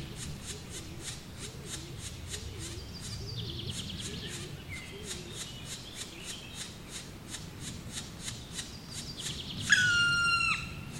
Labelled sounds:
Black Woodpecker (Dryocopus martius)
- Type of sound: begging call, call
- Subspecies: martius
- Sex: male
- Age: adult, nestling
- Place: Nagyoroszi, Rétság District, Nógrád County, Hungary
- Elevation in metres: 400
- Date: 2019-05-19 10:20
- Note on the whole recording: No modification. The adult male called repeatedly next to the nesthole in deciduous woodland. Several nestlings can be heard, begging excitedly. Same nesthole as for XC623170